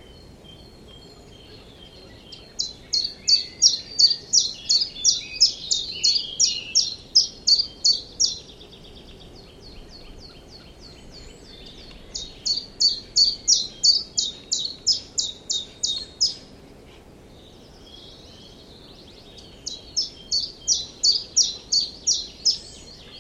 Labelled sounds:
Common Chiffchaff (Phylloscopus collybita)
- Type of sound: song